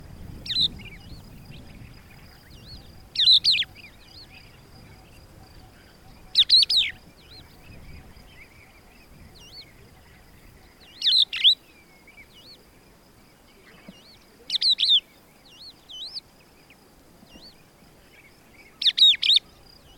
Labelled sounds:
Crested Lark (Galerida cristata)
- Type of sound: song
- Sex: male
- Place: Kataba1 (near Guirio), Bignona, Région de Ziguinchor, Senegal
- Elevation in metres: 0
- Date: 2023-12-11 12:00
- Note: 4 birds singing and calling in open land. +6dB